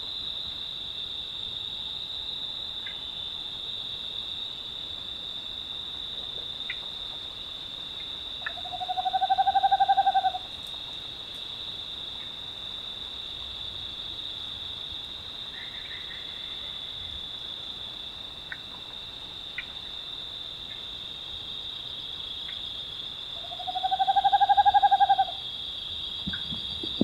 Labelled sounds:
'Santa Marta' Screech-Owl (Megascops sp)
- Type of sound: song